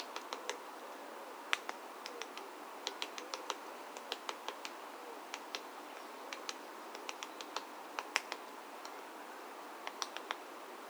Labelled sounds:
Great Spotted Woodpecker (Dendrocopos major)
- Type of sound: drumming